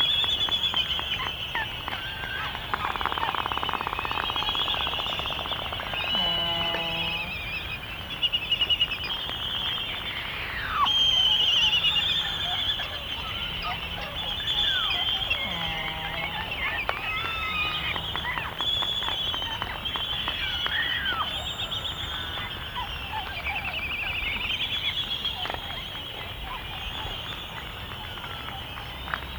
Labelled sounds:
Laysan Albatross (Phoebastria immutabilis)
- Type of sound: call